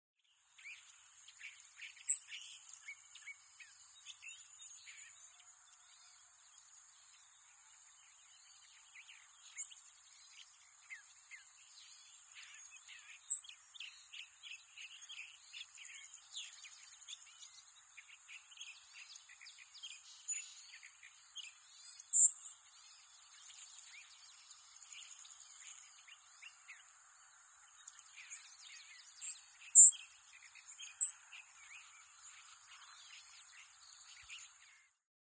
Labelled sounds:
Lincoln's Sparrow (Melospiza lincolnii)
- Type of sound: call
- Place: west end of Monument Rd, Tijuana River Valley, San Diego Co, California, United States
- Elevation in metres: 10
- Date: 2012-03-11 11:29